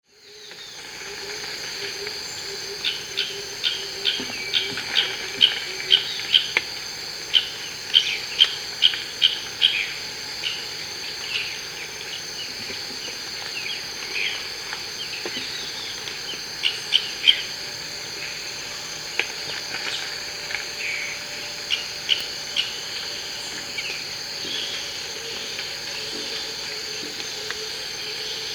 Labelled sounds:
Red-crowned Ant Tanager (Habia rubica)
- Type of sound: call
- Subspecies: rhodinolaema
- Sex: female
- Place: Napo: Campococha area, Ecuador
- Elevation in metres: 640
- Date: 1995-10-01 08:00